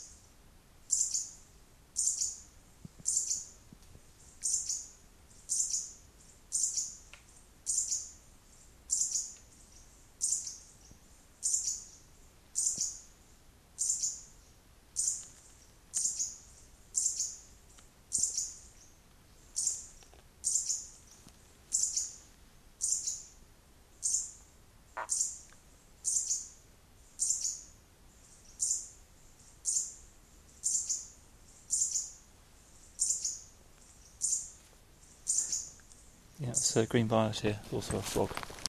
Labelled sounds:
Lesser Violetear (Colibri cyanotus)
- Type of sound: call